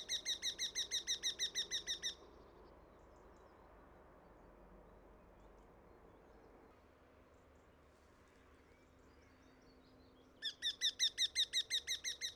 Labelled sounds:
Eurasian Wryneck (Jynx torquilla)
- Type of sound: song